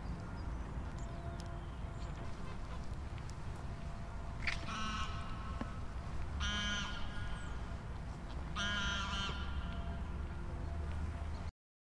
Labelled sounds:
Greylag Goose (Anser anser)
- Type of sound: call